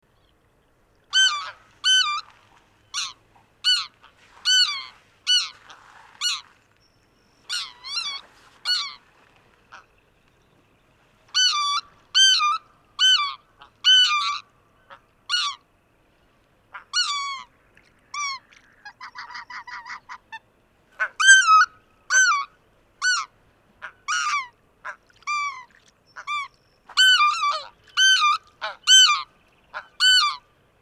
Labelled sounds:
Greater White-fronted Goose (Anser albifrons)
- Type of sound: call
- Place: Barrow, North Slope Borough, Alaska, United States
- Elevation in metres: 0
- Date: 2013-06-12 02:00
- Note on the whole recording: calls from a pair of birds on the ground at the margin of a large pond, given as I walked towards them. Calls upon takeoff at the end of the cut